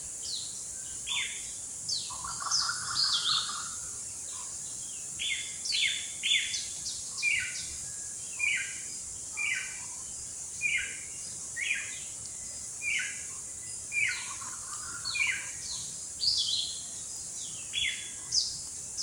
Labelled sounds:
Scarlet-rumped Cacique (Cacicus microrhynchus)
- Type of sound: song